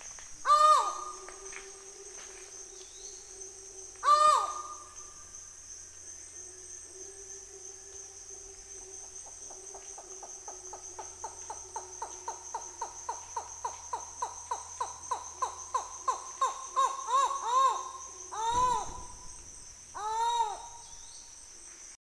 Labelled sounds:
Collared Forest Falcon (Micrastur semitorquatus)
- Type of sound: call